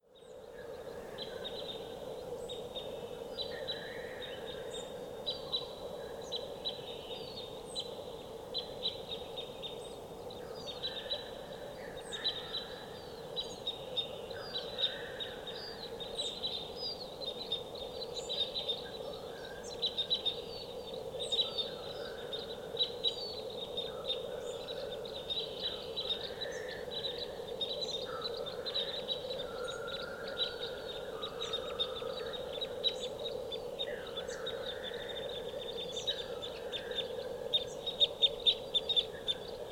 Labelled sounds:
Parrot Crossbill (Loxia pytyopsittacus)
- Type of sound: flight call
- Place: Malå Municipality, Västerbottens län, Sweden
- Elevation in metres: 380
- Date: 2020-05-25 08:00